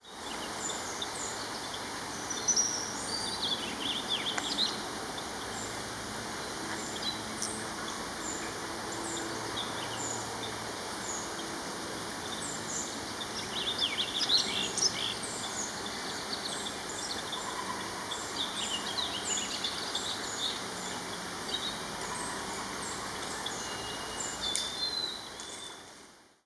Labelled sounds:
Purple Finch (Haemorhous purpureus)
- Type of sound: call, imitation, song
- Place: Octoraro Reservoir, Lancaster County, Pennsylvania, United States
- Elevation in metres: 90
- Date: 2021-04-14 11:11
- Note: Song appears to involve snippets of American Robin and Great Crested Flycatcher